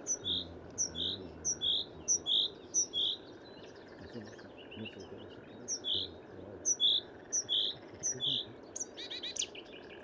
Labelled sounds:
Blyth's Reed Warbler (Acrocephalus dumetorum)
- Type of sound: song